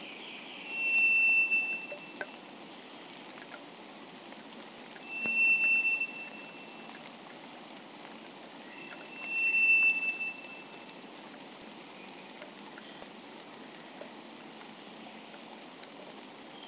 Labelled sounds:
White's Thrush (Zoothera aurea)
- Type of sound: song
- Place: Gorod Severoural'sk, Sverdlovskaya oblast', Russian Federation
- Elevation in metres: 300
- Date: 2018-06-07 10:00
- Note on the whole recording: Recorded while raining